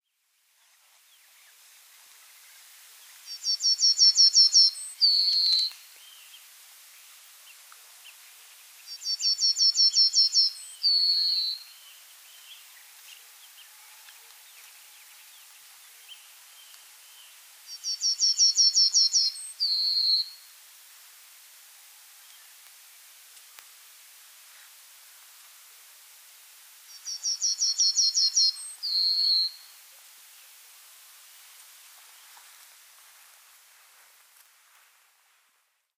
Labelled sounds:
Pine Bunting (Emberiza leucocephalos)
- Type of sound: song
- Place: Mongonmorit, Tov, Mongolia
- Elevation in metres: 1600
- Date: 2013-05-09 07:00